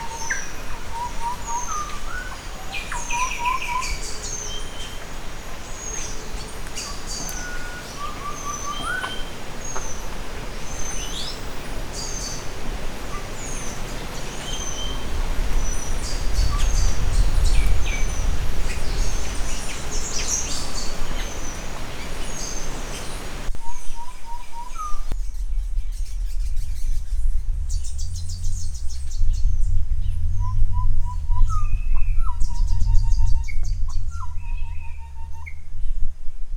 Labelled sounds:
Rufous-and-white Wren (Thryophilus rufalbus)
- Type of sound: song